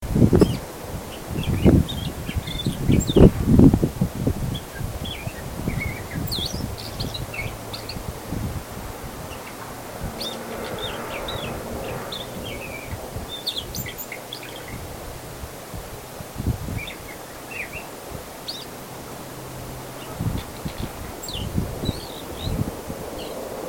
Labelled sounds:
White-crowned Wheatear (Oenanthe leucopyga)
- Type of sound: song
- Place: Région d'Arta, Djibouti
- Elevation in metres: 30
- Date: 2018-09-19 12:30